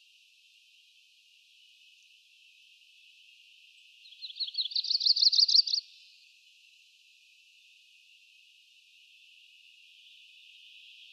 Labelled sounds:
Audubon's Warbler (Setophaga auduboni)
- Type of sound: song